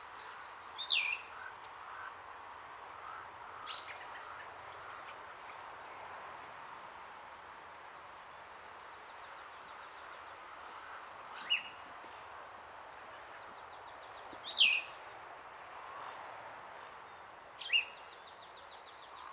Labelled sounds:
Plumbeous Vireo (Vireo plumbeus)
- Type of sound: song